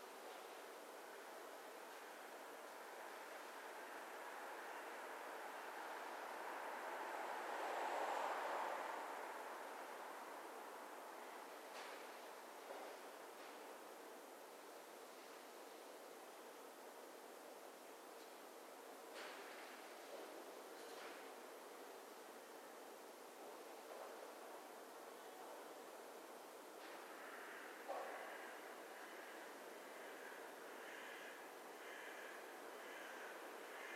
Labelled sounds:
Hooded Crow (Corvus cornix)